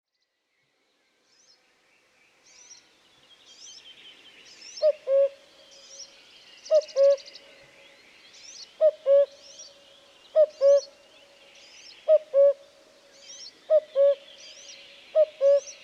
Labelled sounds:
Common Cuckoo (Cuculus canorus)
- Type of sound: song
- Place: Opoul-Périllos, Pyrénées-Orientales, Languedoc-Roussillon, France
- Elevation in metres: 300
- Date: 2009-04-15 08:00